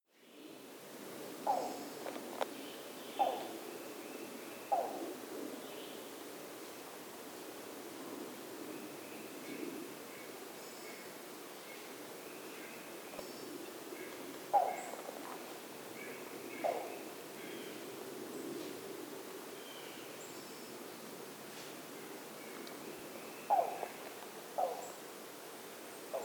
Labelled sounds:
Yellow-billed Cuckoo (Coccyzus americanus)
- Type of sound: song
- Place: Crow's Nest Natural Area Preserve, Stafford County, Virginia, United States
- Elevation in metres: 50
- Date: 2017-06-10 11:00
- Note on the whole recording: Field Number: VA2017 JRS 10; calls from another individual in the background towards the end of the recording